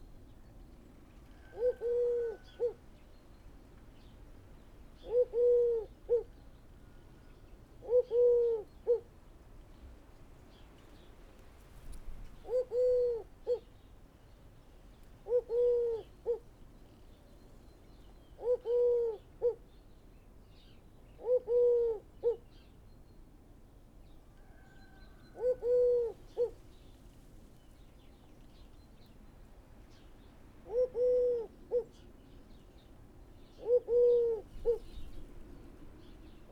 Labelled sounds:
Eurasian Collared Dove (Streptopelia decaocto)